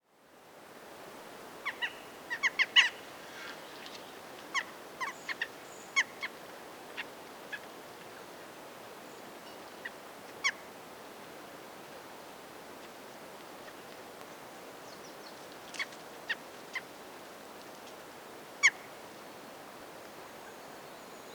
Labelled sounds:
Western Jackdaw (Coloeus monedula)
- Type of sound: call
- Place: Sääre, Torgu vald, Saaremaa, Estonia
- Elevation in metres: 10
- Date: 2023-10-24 08:30